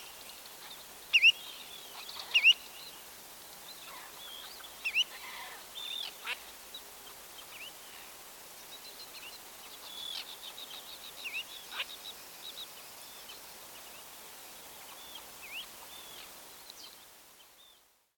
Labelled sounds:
Spotted Redshank (Tringa erythropus)